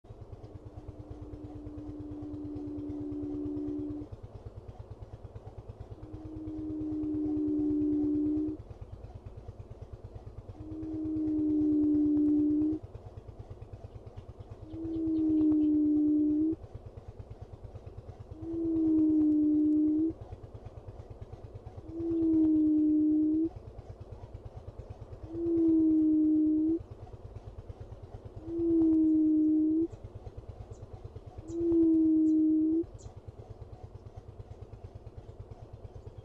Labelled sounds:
Common Buttonquail (Turnix sylvaticus)
- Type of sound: song
- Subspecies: sylvaticus
- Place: sidi moussa-oualidia, el jadida, marruecos, Morocco
- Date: 2017-06-21